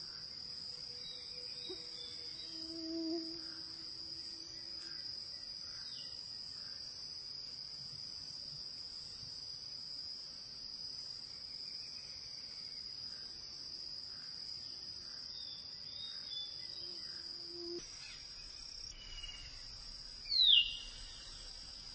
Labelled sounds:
Band-tailed Manakin (Pipra fasciicauda)
- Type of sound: song